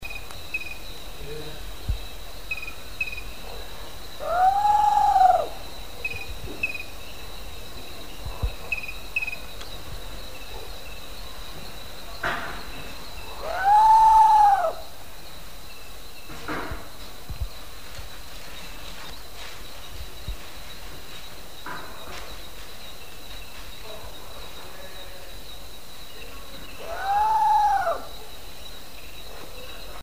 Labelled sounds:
Tawny-browed Owl (Pulsatrix koeniswaldiana)
- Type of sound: call
- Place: Serra do Mar National Park - Santa Virginia - Sao Paulo State, Brazil
- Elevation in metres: 1000